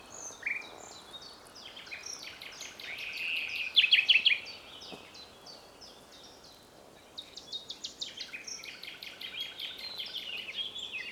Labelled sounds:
Common Nightingale (Luscinia megarhynchos)
- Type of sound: song
- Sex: male
- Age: adult
- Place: Langbroek, Wijk bij Duurstede, Utrecht, Netherlands
- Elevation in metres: 8
- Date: 2021-05-13 16:02
- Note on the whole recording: Olympus LS12 with 2 Primo EM172 mics. Two males were singing approx. 15 m apart from dense shrubbery, a.o. willow, hawthorn